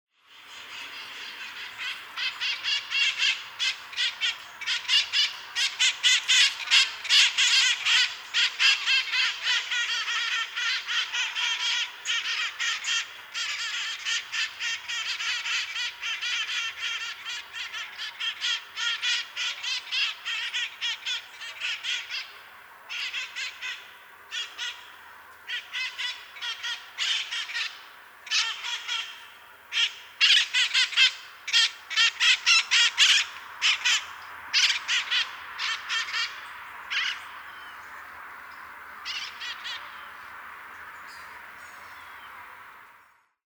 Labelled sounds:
Red-masked Parakeet (Psittacara erythrogenys)
- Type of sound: flight call
- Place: Matheson Hammock Park, Miami-Dade County, Florida, United States
- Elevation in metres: 0
- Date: 2014-02-06 08:46
- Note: pair in flight above park, I saw them poorly so I ID'd them by calls